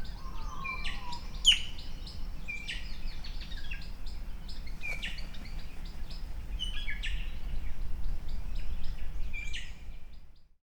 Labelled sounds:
Crescent Honeyeater (Phylidonyris pyrrhopterus)
- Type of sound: call